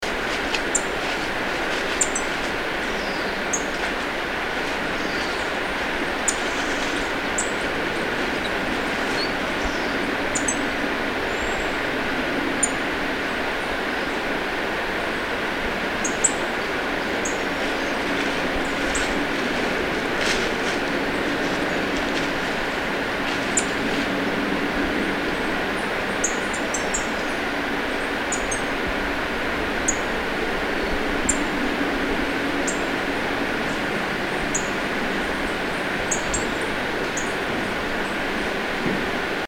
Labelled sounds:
Spangle-cheeked Tanager (Tangara dowii)
- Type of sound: call
- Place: Copey District, Dota, San José, Costa Rica
- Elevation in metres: 2600
- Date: 2019-07-25 08:00